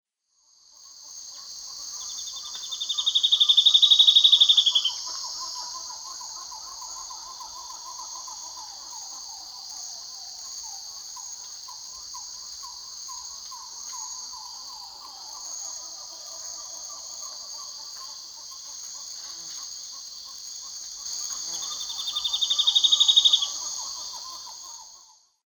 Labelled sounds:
Spot-winged Antbird (Myrmelastes leucostigma)
- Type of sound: song
- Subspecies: subplumbeus
- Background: White-tailed Titi Monkey (Callicebus discolor)
- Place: Sucumbíos: 'La Selva Jungle Lodge', n bank Río Napo, Ecuador
- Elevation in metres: 220